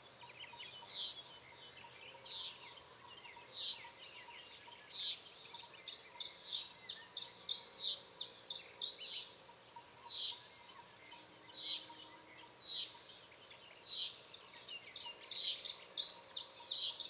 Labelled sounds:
Common Chiffchaff (Phylloscopus collybita)
- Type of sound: song